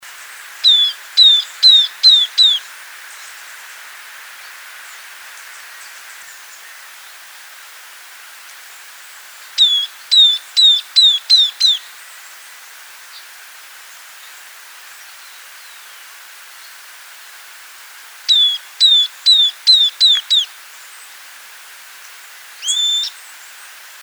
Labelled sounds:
Southern Beardless Tyrannulet (Camptostoma obsoletum)
- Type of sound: call, song
- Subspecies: sclateri
- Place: Tandayapa Bird Lodge, Tandayapa Valley, Pichincha, Ecuador
- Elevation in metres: 1750
- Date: 2001-01-18 06:30